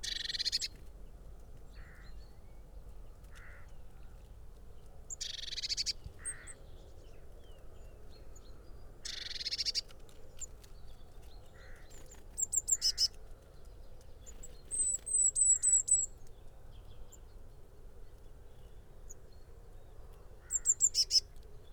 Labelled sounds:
Eurasian Blue Tit (Cyanistes caeruleus)